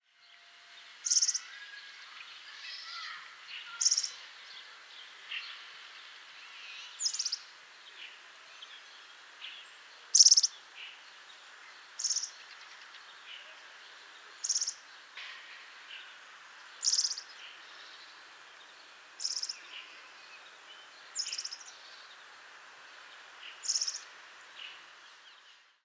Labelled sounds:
European Serin (Serinus serinus)
- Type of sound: call
- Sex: male
- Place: Tartu, Tartu City, Tartu maakond, Estonia
- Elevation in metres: 70
- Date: 2022-05-19 19:00